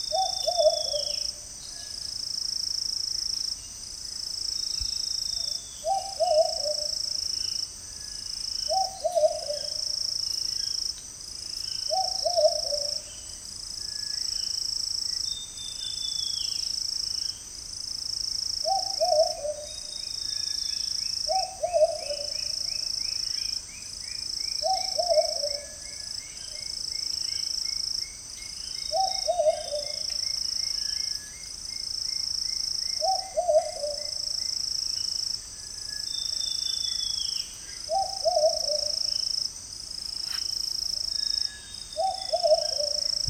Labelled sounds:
Plumbeous Pigeon (Patagioenas plumbea)
- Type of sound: song